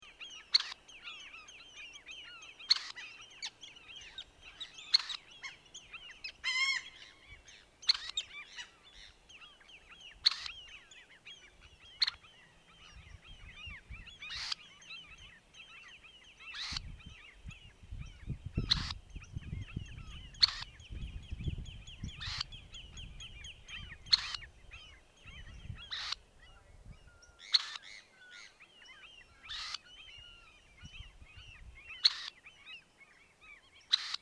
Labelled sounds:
Red-necked Phalarope (Phalaropus lobatus)
- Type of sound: alarm call
- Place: Beluga--North Bog, Kenai Peninsula Borough, Alaska, United States
- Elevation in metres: 40
- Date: 2015-06-21 09:30